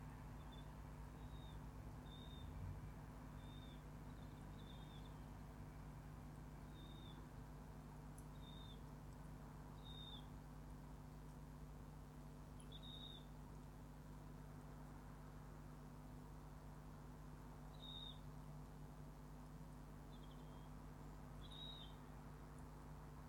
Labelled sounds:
Dunlin (Calidris alpina)
- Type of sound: nocturnal flight call
- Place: Jarrow, County Durham, Great Britain, United Kingdom
- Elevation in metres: 30
- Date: 2022-11-19 01:35